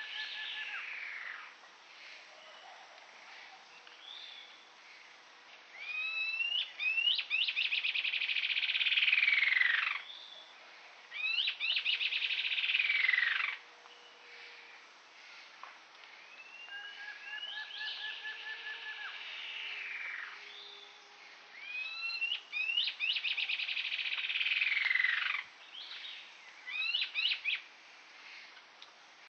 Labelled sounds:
Bluish-slate Antshrike (Thamnomanes schistogynus)